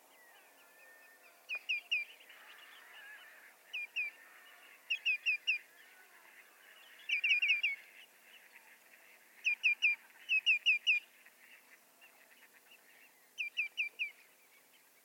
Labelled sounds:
Common Greenshank (Tringa nebularia)
- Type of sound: call
- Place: Baix Ebre (near L'Ampolla), Tarragona, Catalunya, Spain
- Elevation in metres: 0
- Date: 2022-11-24 16:30